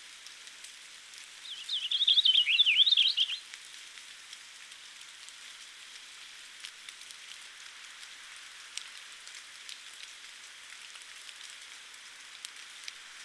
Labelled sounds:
Purple Finch (Haemorhous purpureus)
- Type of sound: song